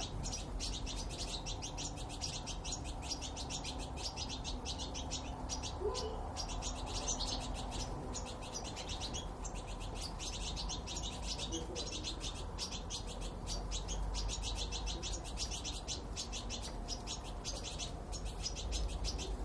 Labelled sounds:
European Goldfinch (Carduelis carduelis)